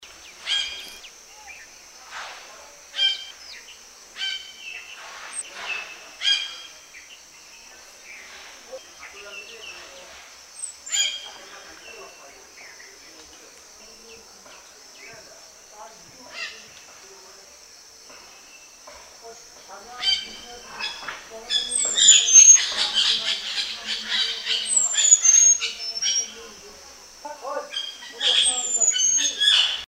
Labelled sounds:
Red-breasted Parakeet (Psittacula alexandri)
- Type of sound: call
- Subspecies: fasciata
- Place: Nameri Eco Camp, Potasali, Assam, India
- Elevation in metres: 100
- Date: 2012-11-26 15:30
- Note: Several birds in the trees surrounding the camp, this was just behind the camp on a road running parallel to camp through some forest